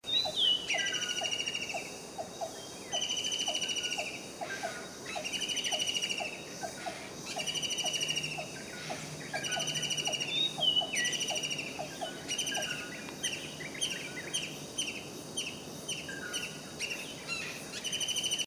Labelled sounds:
White-throated Kingfisher (Halcyon smyrnensis)
- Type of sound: call
- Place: Sa Khu, Amphoe Thalang, Chang Wat Phuket, Thailand
- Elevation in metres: 10
- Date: 2019-03-04 07:57